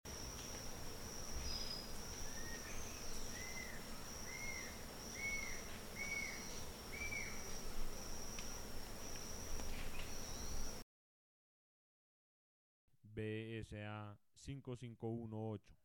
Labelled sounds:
Bronzy Jacamar (Galbula leucogastra)
- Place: PNN Chiribiquete, cunaré- Amú, Colombia
- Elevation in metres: 350
- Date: 2001-01-02